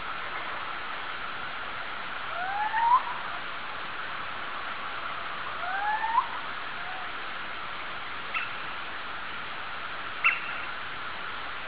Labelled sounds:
Little Owl (Athene noctua)